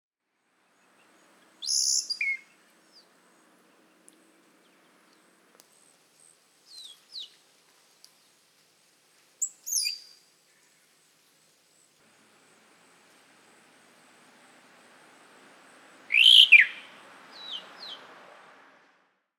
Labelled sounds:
Polynesian Starling (Aplonis tabuensis)
- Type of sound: song
- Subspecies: tabuensis
- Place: Vava'u, Tonga
- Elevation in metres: 50
- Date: 2017-05-09 10:30
- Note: Gaps shortened between calls